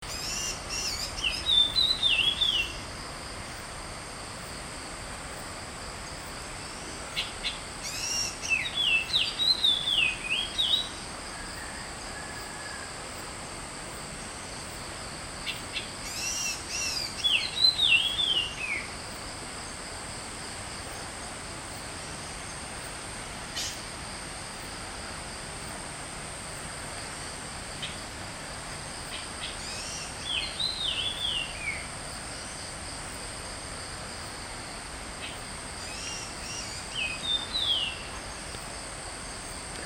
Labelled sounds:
Mindoro Bulbul (Hypsipetes mindorensis)
- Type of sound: call, song
- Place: Puerto Galera, Oriental Mindoro, MIMAROPA, Philippines
- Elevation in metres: 340
- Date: 2016-10-25 07:00